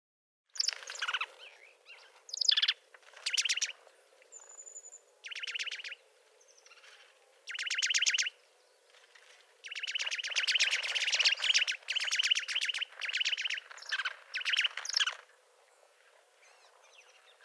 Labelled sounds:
Juniper Titmouse (Baeolophus ridgwayi)
- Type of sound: call, song
- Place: NF Road 626, Mt Ord, near Sunflower, Maricopa Co, Arizona, United States
- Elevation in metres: 1800
- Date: 2013-04-20 09:42
- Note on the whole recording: unseen in juniper on the drive up Mt Ord